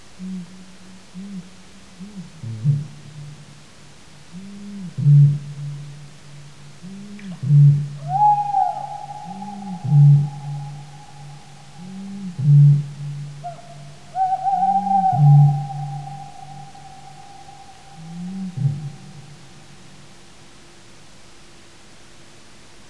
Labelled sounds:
Eurasian Bittern (Botaurus stellaris)